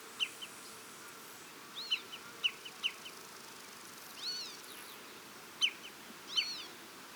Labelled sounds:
Northern Lapwing (Vanellus vanellus)
- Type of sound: call
- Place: Yakutsk, Gorod Yakutsk, Sakha (Yakutiya) Republits, Russian Federation
- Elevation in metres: 120
- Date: 2017-07-02 13:30
- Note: Recording modified with high pass filter (1400Hz, 6dB) with Audacity